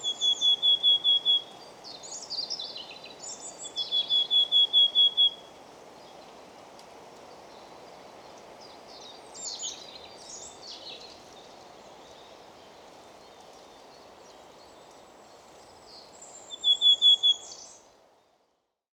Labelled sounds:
Willow Tit (Poecile montanus)
- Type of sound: song